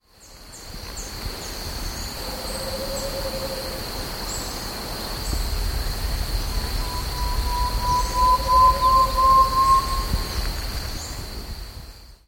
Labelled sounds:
Scaled Antpitta (Grallaria guatimalensis)
- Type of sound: song
- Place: La Escalera, Bolívar, Venezuela
- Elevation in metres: 1400
- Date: 2012-04-12 00:00